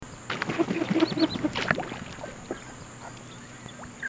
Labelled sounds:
African Spoonbill (Platalea alba)
- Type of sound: flight noise from wings
- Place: Lake Manyara National Park, road loop to lake, Babati, Arusha, Tanzania
- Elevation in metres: 950
- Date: 2017-11-01 08:09